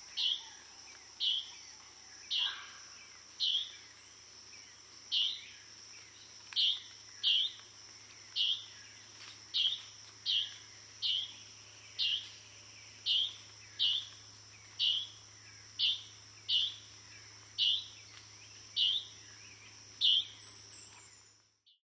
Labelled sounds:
Rose-breasted Chat (Granatellus pelzelni)
- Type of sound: call